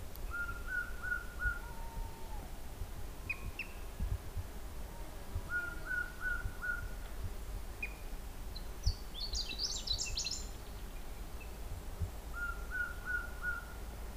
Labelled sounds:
Red-capped Coua (Coua ruficeps)
- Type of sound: song
- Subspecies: ruficeps
- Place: Ankarafantsika Nature Reserve, plateau, Madagascar
- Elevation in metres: 150
- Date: 2023-08-14 10:00